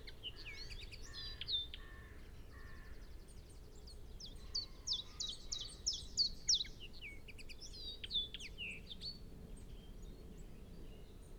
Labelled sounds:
Common Chiffchaff (Phylloscopus collybita)